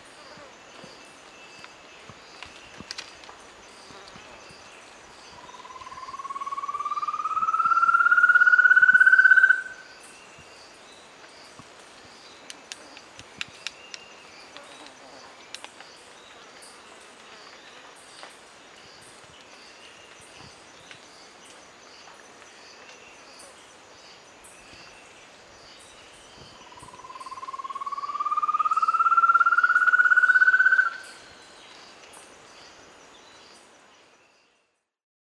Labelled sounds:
Rufous-tailed Antthrush (Chamaeza ruficauda)
- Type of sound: song